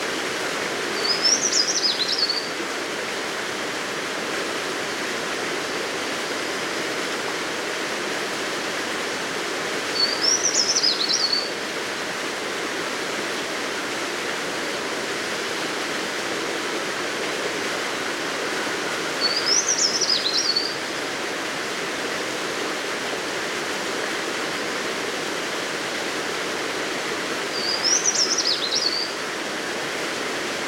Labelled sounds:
Scaly-breasted Cupwing (Pnoepyga albiventer)
- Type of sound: song
- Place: Tikhedhunga, Nepal
- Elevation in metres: 1500
- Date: 2011-03-29 06:00
- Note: Song coming from dense herbaceous undergrowth, hence the source was never seen